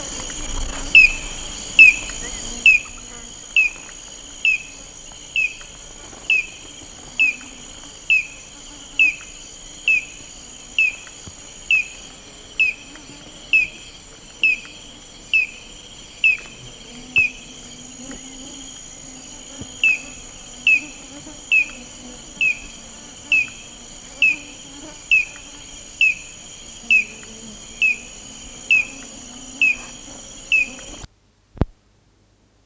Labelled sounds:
Collared Crescentchest (Melanopareia torquata)
- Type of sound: call
- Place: Noel Kempff Mercado National Park, Huanchaca Dos, Bolivia
- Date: 2000-01-16 18:15
- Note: Perch height 1 m. Distance to mike: 7 m. Response to playback. Bird approached on playback. long series of calls. Habitat: Evergreen lowland forest, Gallery forest. Ref: NKM08B432